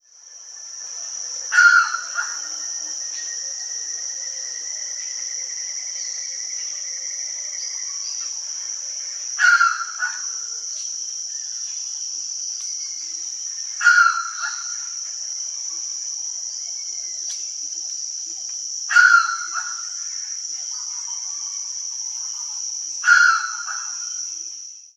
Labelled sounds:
Malayan Peacock-Pheasant (Polyplectron malacense)
- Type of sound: call
- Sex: male
- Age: juvenile
- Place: Krau Wildlife Reserve, Malaysia
- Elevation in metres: 240
- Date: 2023-10-23 09:30